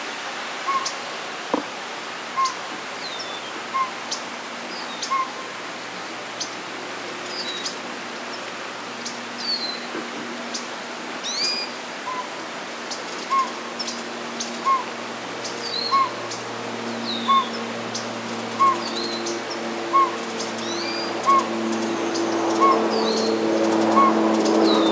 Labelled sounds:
Northern Pygmy Owl (Glaucidium californicum)
- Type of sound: song
- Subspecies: californicum
- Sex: male
- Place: Millard Canyon Campground, Los Angeles County, California, United States
- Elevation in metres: 550
- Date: 2020-01-11 09:18
- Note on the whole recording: Male northern pygmy owl heard in response to whistled imitations. Recorded at a range of about 20 meters while the bird was perched in a California bay tree and while it was being mobbed by several other species. I saw the bird fly into this tree but could not see it while it was making these vocalizations, which are classic male toots. Habitat: deep canyon with a creek. Trees: California bay, coast live oak, canyon live oak, bigleaf maple, white alder, bigcone Douglas-fir. Equipment: Sony PCM-M10 recorder and a Sennheiser ME67 microphone. Edits: trimmed and normalized to -3 dB. An airplane is also audible in the background